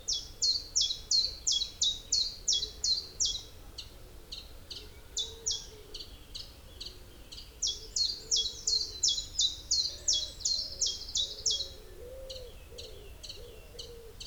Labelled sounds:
Common Chiffchaff (Phylloscopus collybita)
- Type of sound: song